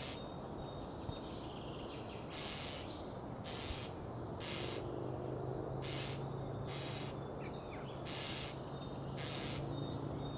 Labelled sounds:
Common Starling (Sturnus vulgaris)
- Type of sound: call